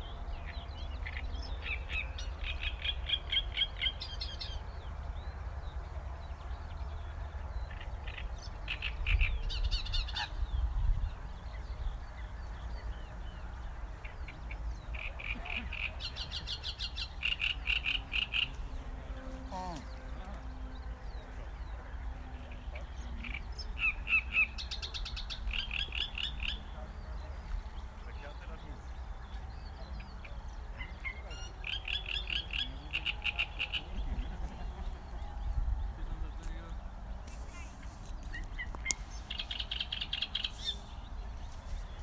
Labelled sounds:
Great Reed Warbler (Acrocephalus arundinaceus)
- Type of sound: song